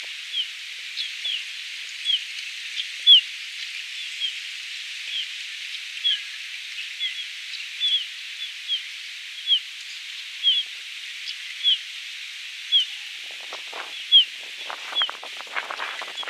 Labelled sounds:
Pied Bush Chat (Saxicola caprata)
- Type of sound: call
- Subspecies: fruticola
- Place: Ciemas, Sukabumi Regency, West Java, Indonesia
- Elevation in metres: 110
- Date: 2023-10-13 08:00